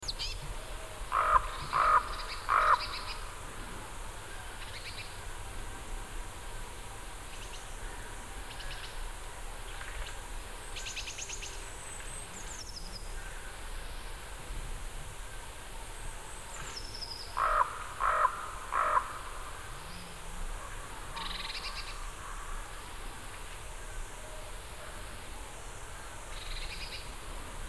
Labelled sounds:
Northern Raven (Corvus corax)
- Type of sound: call
- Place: Båtfors, Uppland, Sweden
- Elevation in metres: 0
- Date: 1992-03-21 09:30